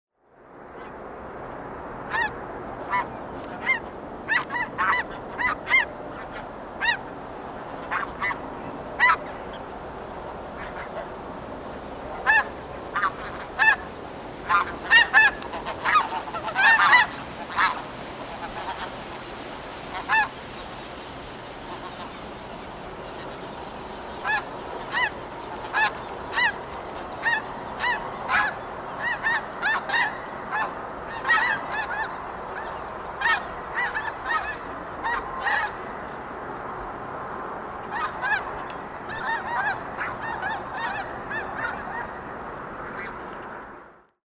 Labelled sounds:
Snow Goose (Anser caerulescens)
- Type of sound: flight call
- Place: Crab Rd, Surfside Beach, Brazoria County, Texas, United States
- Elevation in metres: 0
- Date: 2017-12-12 07:58
- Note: 60 in flight